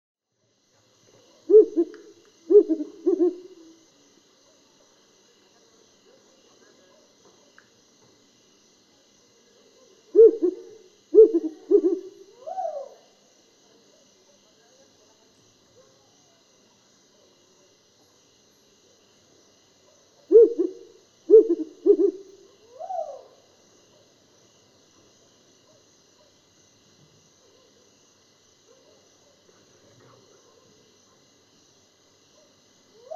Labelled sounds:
African Wood Owl (Strix woodfordii)
- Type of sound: song
- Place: Shakawe River Lodge area, Botswana
- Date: 2016-11-20 21:00